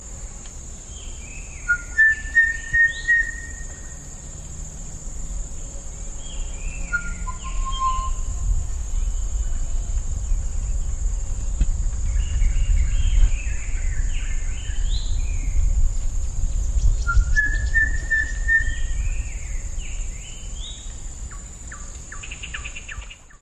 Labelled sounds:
Bornean Black Magpie (Platysmurus aterrimus)
- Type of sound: song
- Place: Semenggoh forest reserve, Sarawak, Malaysia
- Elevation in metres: 30
- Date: 2011-10-02